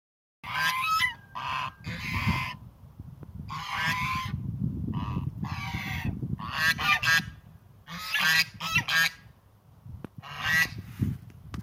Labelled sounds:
Swan Goose (Anser cygnoides)
- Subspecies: domestica
- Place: Montevarchi (near Case Al Piano), Province of Arezzo, Tuscany, Italy
- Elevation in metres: 150
- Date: 2023-01-27 13:00
- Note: Captivity